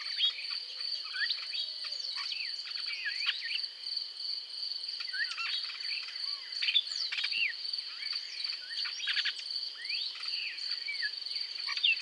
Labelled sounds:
Hooded Oriole (Icterus cucullatus)